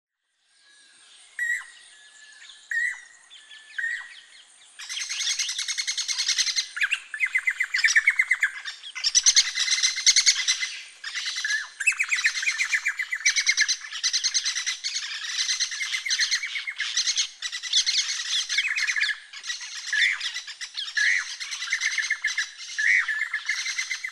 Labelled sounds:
Levaillant's Cuckoo (Clamator levaillantii)
- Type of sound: call
- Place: Janjanbureh, Janjanbureh, Central River, Gambia
- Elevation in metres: 10
- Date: 2018-06-23 17:30